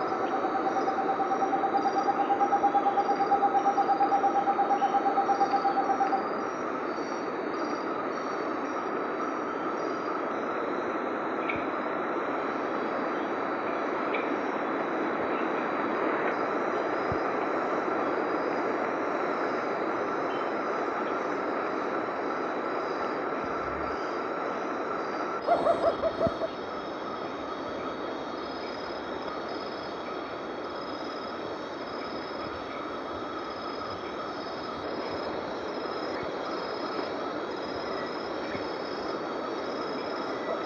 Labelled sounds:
Black-capped Screech Owl (Megascops atricapilla)
- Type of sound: call, song
- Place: Fazenda Riachão da Serra, Branquinha, Alagoas, Brazil
- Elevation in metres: 510
- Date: 2004-03-17 18:40
- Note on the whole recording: DCB 469-15, natural and after play-back, bill snaps with bird in hand